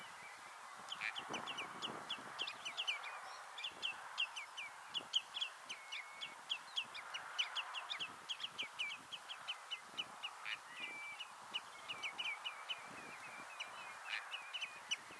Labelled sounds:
Gadwall (Mareca strepera)
- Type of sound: call
- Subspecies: strepera
- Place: Newton Marsh, Fylde, Lancashire, England, United Kingdom
- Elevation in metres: 0
- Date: 2015-06-07 20:40
- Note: Recorded using a Sony HDR-CX105 camcorder. Edited using Audacity; high pass filter